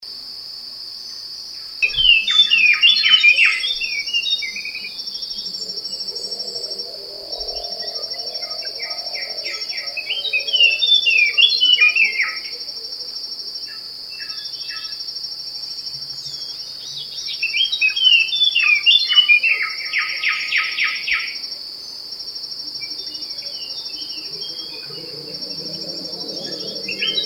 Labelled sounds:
Yellow-ringed White-eye (Heleia wallacei)
- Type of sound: song
- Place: Sumba - forest patch km 51, Indonesia
- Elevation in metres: 650
- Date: 2015-06-16 08:30